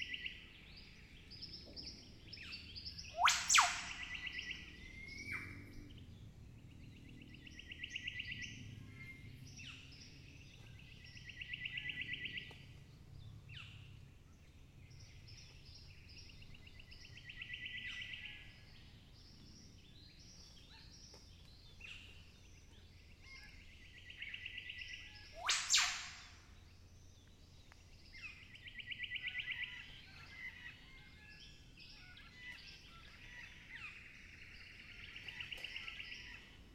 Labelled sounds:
Eastern Whipbird (Psophodes olivaceus)